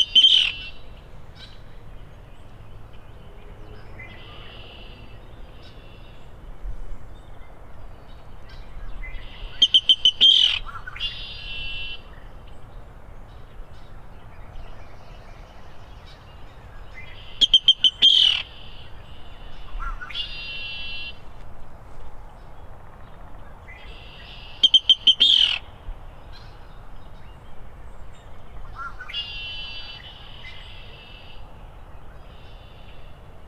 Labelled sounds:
Virginia Rail (Rallus limicola)
- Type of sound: call